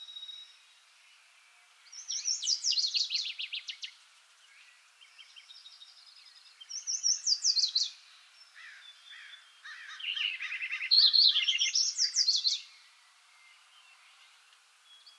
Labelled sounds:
Lincoln's Sparrow (Melospiza lincolnii)
- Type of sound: song